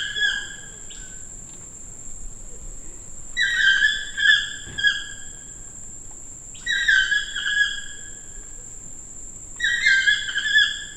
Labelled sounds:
Yellow-throated Toucan (Ramphastos ambiguus)
- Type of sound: song